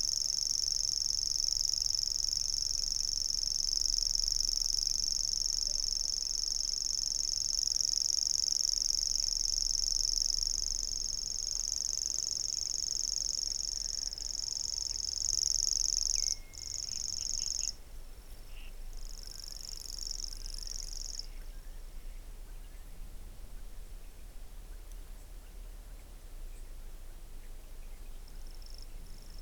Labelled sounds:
Common Grasshopper Warbler (Locustella naevia)
- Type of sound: song